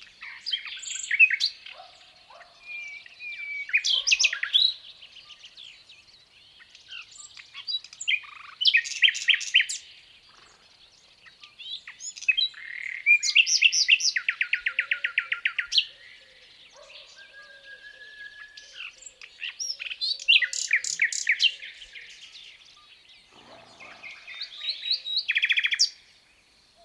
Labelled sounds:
Common Nightingale (Luscinia megarhynchos)
- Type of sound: song